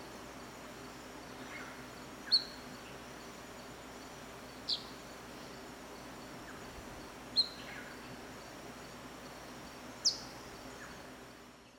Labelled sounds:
Mistletoebird (Dicaeum hirundinaceum)
- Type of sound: call